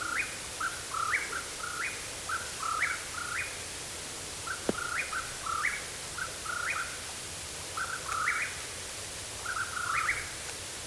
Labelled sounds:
Mexican Whip-poor-will (Antrostomus arizonae)
- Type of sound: song